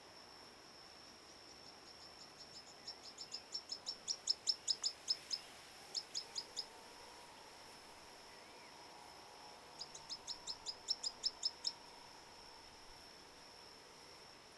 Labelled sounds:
Zitting Cisticola (Cisticola juncidis)
- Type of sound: alarm call, flight call
- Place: Marjal dels Moros (Sagunt), Valencia, Comunidad Valenciana, Spain
- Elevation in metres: 0
- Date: 2020-06-18 08:57